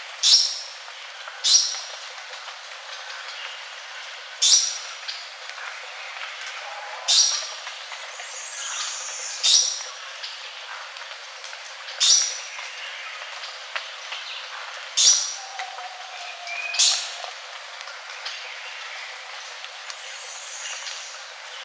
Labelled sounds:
Black-cheeked Gnateater (Conopophaga melanops)
- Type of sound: call